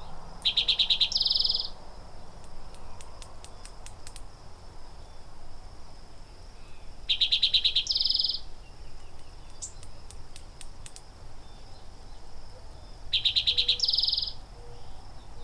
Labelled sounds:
Spotted Towhee (Pipilo maculatus)
- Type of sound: song